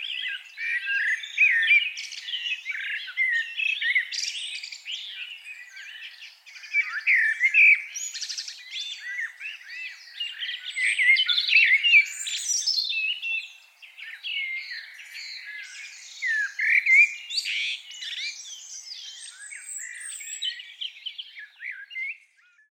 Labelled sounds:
Common Blackbird (Turdus merula)
- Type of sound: song